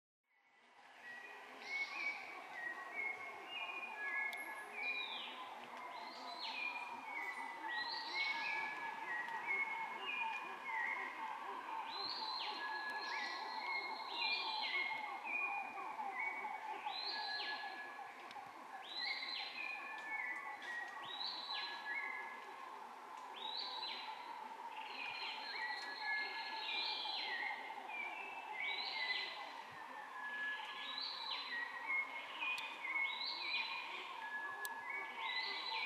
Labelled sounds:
Dot-backed Antbird (Hylophylax punctulatus)
- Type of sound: song
- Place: Sinop, Mato Grosso, Brazil
- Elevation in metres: 360
- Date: 2016-08-02 05:30